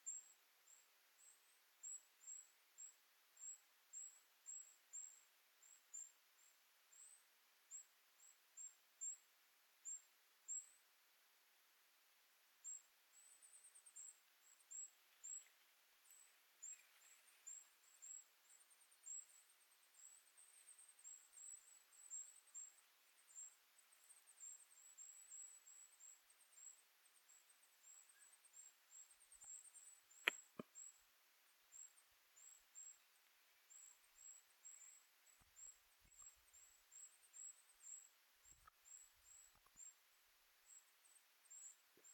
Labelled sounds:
Goldcrest (Regulus regulus)
- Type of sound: call